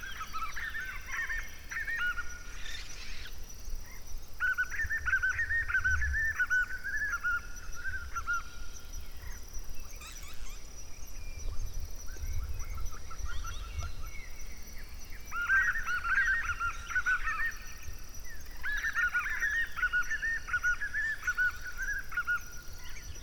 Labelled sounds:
White-eared Puffbird (Nystalus chacuru)
- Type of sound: song